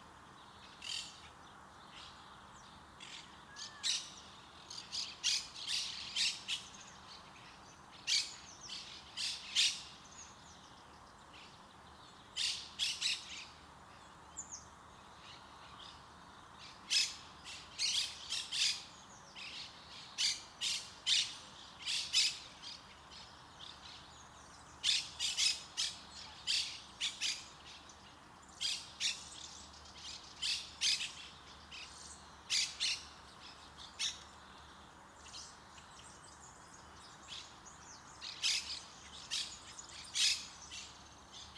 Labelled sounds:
Monk Parakeet (Myiopsitta monachus)
- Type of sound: call